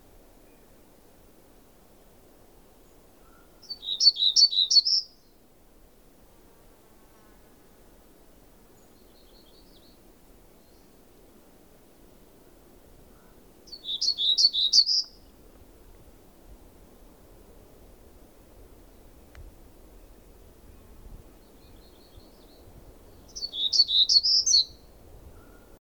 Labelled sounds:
Black-throated Grey Warbler (Setophaga nigrescens)
- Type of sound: song